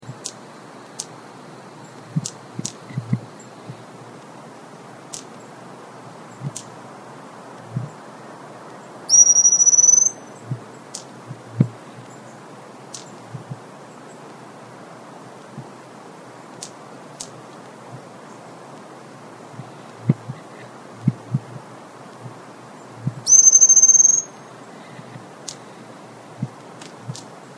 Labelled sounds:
Hazel-fronted Pygmy Tyrant (Pseudotriccus simplex)
- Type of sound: call
- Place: Old rd Cochabamba - V. Tunari, Camp 2; Carrasco NP, Cochabamba, Bolivia
- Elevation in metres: 2000
- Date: 1996-07-13 9:24
- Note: Scores for calls